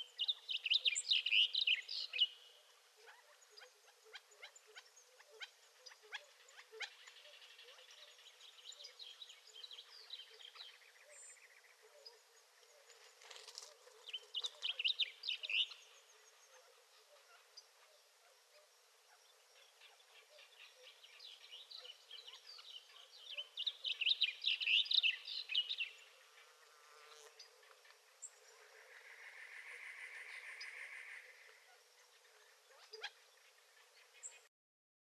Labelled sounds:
Blue Grosbeak (Passerina caerulea)
- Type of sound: song